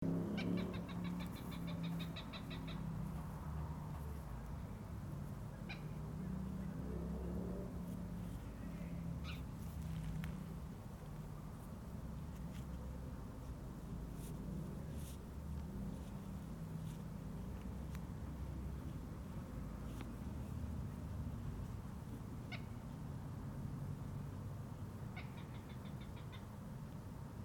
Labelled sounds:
Cooper's Hawk (Accipiter cooperii)
- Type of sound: song
- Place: Fort Collins, Larimer County, Colorado, United States
- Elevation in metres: 1600
- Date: 2016-04-02 19:00
- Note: Residential neighborhood with scattered large trees